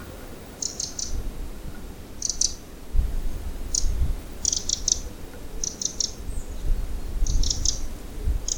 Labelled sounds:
Eurasian Wren (Troglodytes troglodytes)
- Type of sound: alarm call
- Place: Gmina Izabelin (near Truskaw), warszawski zachodni, mazowieckie, Poland
- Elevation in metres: 90
- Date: 2017-01-16 10:30